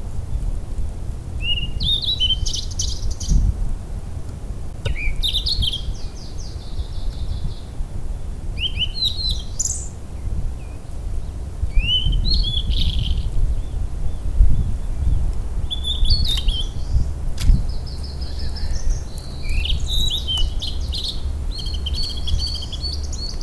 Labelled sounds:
Blue-and-white Flycatcher (Cyanoptila cyanomelana)
- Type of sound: song